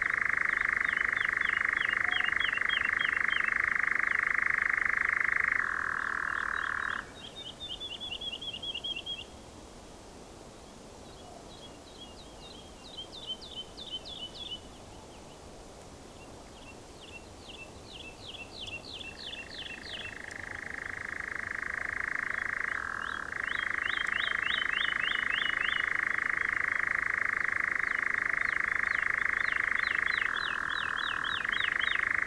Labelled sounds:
European Nightjar (Caprimulgus europaeus)
- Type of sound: song